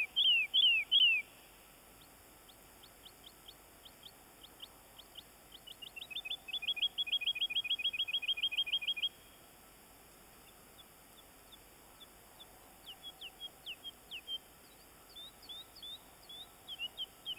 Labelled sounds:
Woodlark (Lullula arborea)
- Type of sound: song